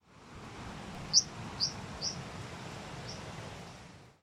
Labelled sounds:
White-throated Dipper (Cinclus cinclus)
- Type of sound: alarm call, flight call
- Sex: male
- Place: Canedo, Ribeira de Pena, Vila Real, Portugal
- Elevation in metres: 460
- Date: 2021-04-06 11:30